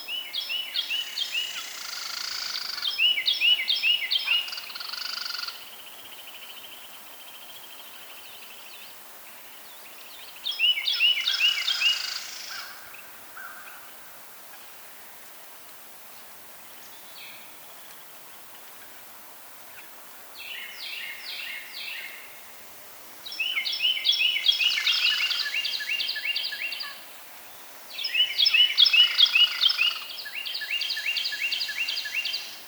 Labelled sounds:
Carolina Wren (Thryothorus ludovicianus)